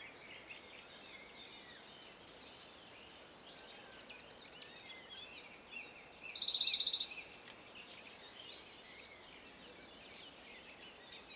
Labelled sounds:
Western Bonelli's Warbler (Phylloscopus bonelli)
- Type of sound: song